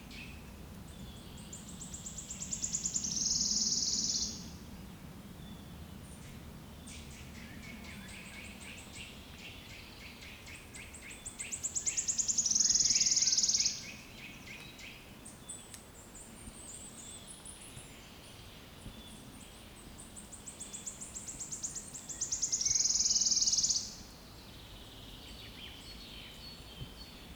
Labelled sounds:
Wood Warbler (Phylloscopus sibilatrix)
- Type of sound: song